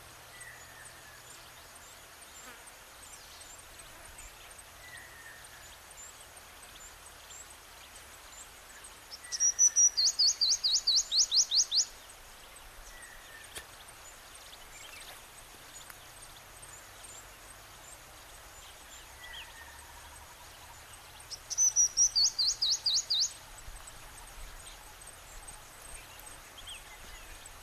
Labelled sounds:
Purple Sunbird (Cinnyris asiaticus)
- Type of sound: call